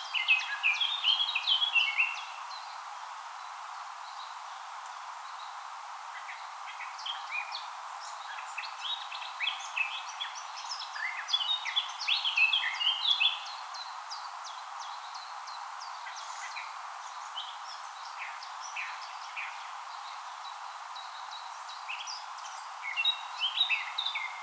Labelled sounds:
Eurasian Blackcap (Sylvia atricapilla)
- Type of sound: song